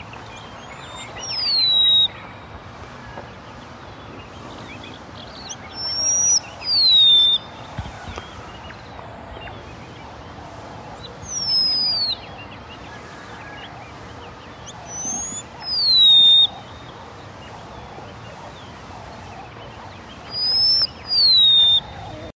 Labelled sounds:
Short-clawed Lark (Certhilauda chuana)
- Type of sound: call